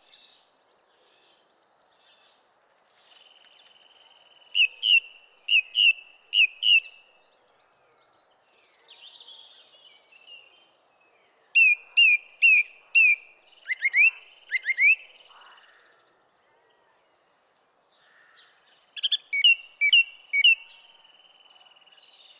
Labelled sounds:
Song Thrush (Turdus philomelos)